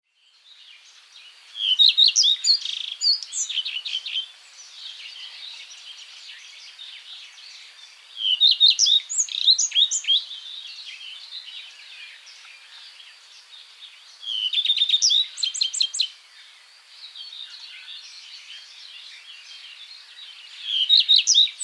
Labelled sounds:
Common Redstart (Phoenicurus phoenicurus)
- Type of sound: song
- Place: Walheim, Baden-Württemberg, Germany
- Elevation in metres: 240
- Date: 2014-05-05